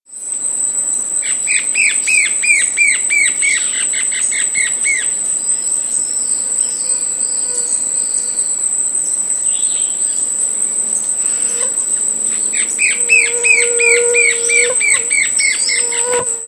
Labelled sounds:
Silvery-flanked Antwren (Myrmotherula luctuosa)
- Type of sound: song
- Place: Fazenda Country, Canavieiras, Bahia state, Brazil
- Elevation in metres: 50
- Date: 2013-01-13 10:00